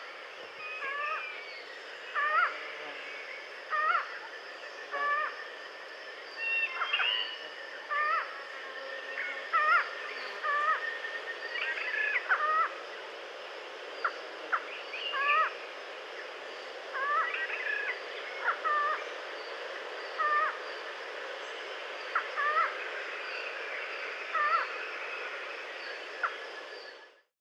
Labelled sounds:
Racket-tailed Roller (Coracias spatulatus)
- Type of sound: call